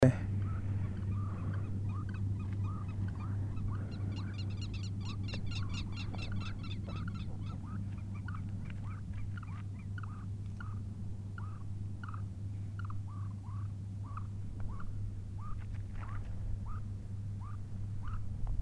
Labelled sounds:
Andean Goose (Chloephaga melanoptera)
- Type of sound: Alarm call
- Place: A 2 km al S de La Intermedia, Ruta 9, Jujuy, Argentina
- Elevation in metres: 3500
- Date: 2012-02-14 19:00
- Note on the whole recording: Female (female with chicks of two days). Male behind